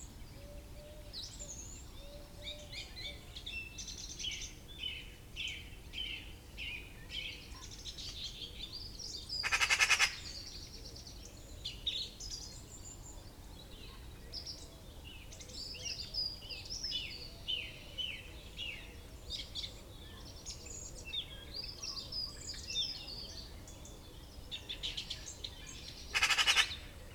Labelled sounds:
Eurasian Magpie (Pica pica)
- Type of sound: call